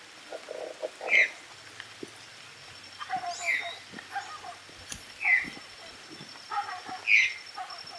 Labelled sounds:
Channel-billed Toucan (Ramphastos vitellinus)
- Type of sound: song
- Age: adult
- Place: Cidelândia, Reserva da Suzano, Maranhão: BR, Brazil
- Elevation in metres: 320
- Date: 2022-12-03 8:29
- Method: in the hand